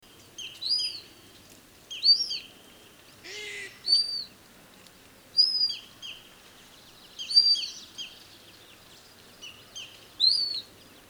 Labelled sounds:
Short-billed Gull (Larus brachyrhynchus)
- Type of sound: begging call
- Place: Peat Ponds Wildlife Area, Fairbanks-North Star Borough, Alaska, United States
- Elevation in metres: 180
- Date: 2014-07-08 10:00
- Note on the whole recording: calls from an unseen chick at the edge of a pond on a reclaimed peat mine